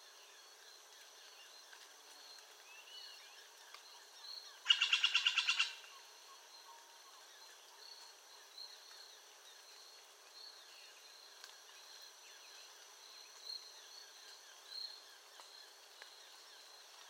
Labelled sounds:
Steller's Jay (Cyanocitta stelleri)
- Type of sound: call